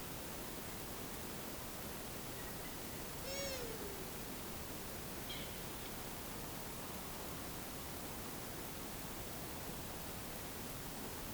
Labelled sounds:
Grey Partridge (Perdix perdix)